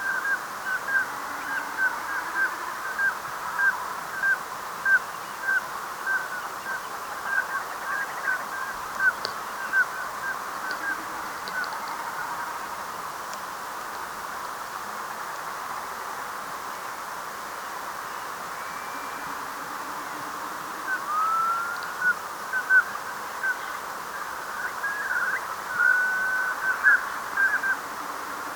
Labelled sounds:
Common Scoter (Melanitta nigra)
- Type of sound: song